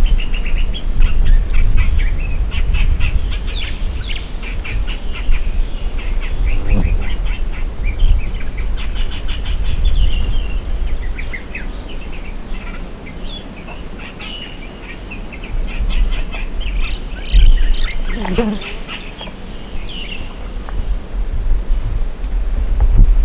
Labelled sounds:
Cook Reed Warbler (Acrocephalus kerearako)
- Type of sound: song